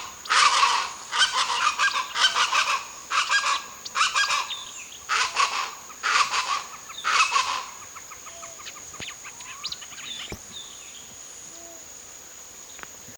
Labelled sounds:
Plain Chachalaca (Ortalis vetula)